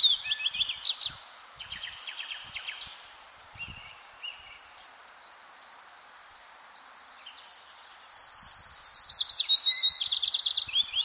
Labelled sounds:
Willow Warbler (Phylloscopus trochilus)
- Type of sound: song